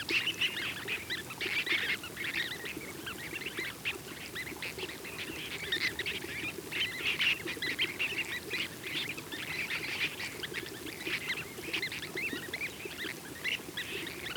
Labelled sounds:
Dunlin (Calidris alpina)
- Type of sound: call